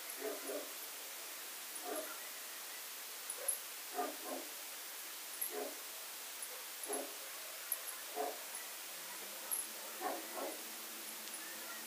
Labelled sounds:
Eurasian Whimbrel (Numenius phaeopus)
- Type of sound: nocturnal flight call